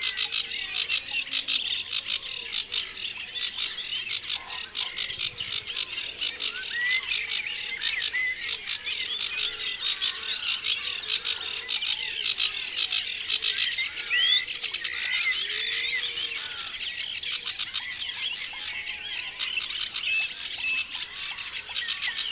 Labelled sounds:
Sedge Warbler (Acrocephalus schoenobaenus)